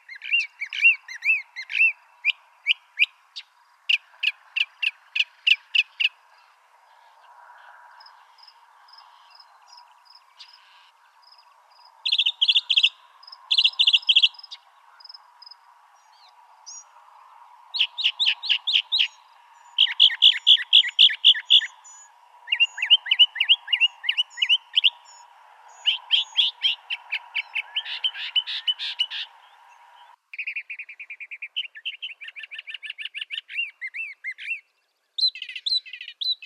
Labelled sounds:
Northern Mockingbird (Mimus polyglottos)
- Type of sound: song